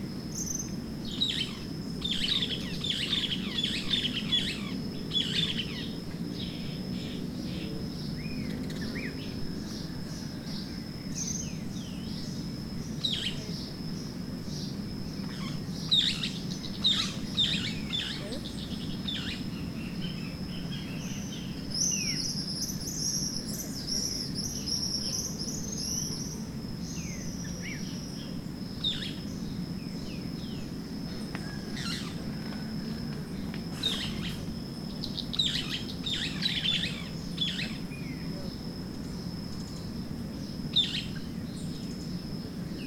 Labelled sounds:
Boat-billed Flycatcher (Megarynchus pitangua)